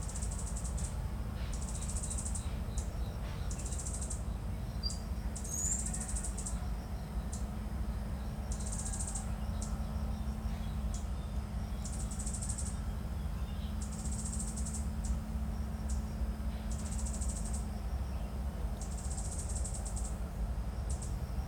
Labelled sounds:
Asian Stubtail (Urosphena squameiceps)